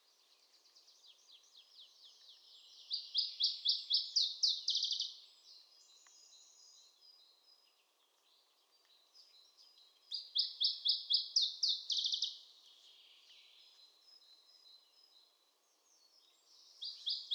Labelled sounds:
Iberian Chiffchaff (Phylloscopus ibericus)
- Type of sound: song